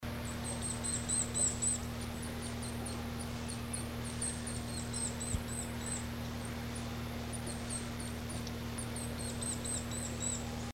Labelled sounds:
Eurasian Nuthatch (Sitta europaea)
- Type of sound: call, flight call
- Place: Irkutsky District, Irkutsk Oblast, Russian Federation
- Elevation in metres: 440
- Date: 1992-07-10 11:30